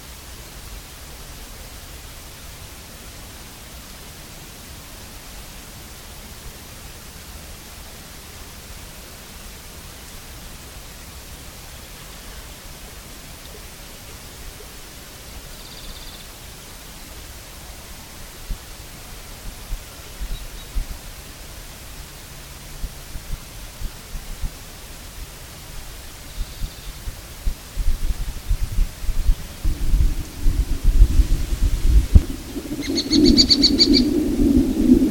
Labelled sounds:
Lesser Spotted Woodpecker (Dryobates minor)
- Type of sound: song